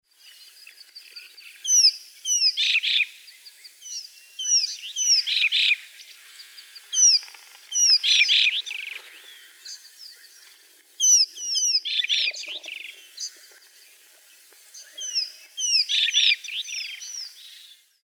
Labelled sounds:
Rattling Cisticola (Cisticola chiniana)
- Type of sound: call
- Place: Grumeti Game Reserve, Mara, Tanzania
- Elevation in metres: 1200
- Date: 2011-11-15 07:35
- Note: Habitat: dry savannah